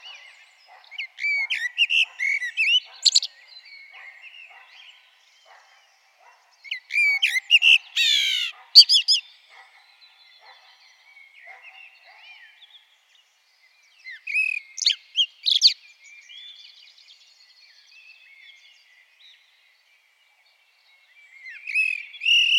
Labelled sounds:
Common Blackbird (Turdus merula)
- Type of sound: song